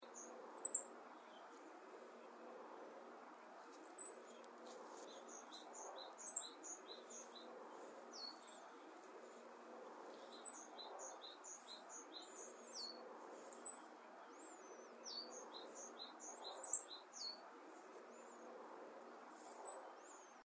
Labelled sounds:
Meadow Bunting (Emberiza cioides)
- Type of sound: call
- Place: 济南市, 山东省, China
- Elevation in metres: 140
- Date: 2023-06-06 08:30
- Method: in the hand